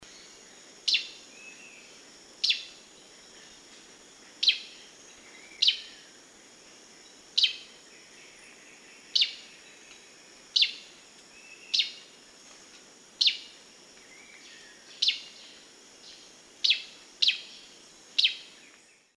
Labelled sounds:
Black-chinned Antbird (Hypocnemoides melanopogon)
- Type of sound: call
- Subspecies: melanopogon
- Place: São Gabriel da Cachoeira, Amazonas, Brazil
- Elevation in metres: 70
- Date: 1998-12-17 08:05
- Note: Right bank of rio Negro. Igapó forest